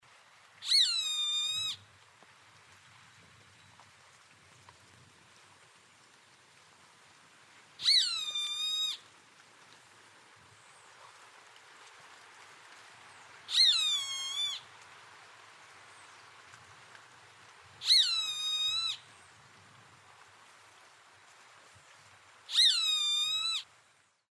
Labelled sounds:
Roadside Hawk (Rupornis magnirostris)
- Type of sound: call
- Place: Momotombo, Nicaragua
- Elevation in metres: 0